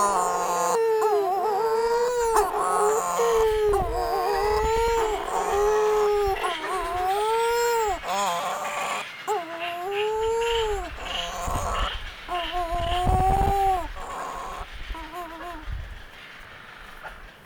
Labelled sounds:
Wedge-tailed Shearwater (Ardenna pacifica)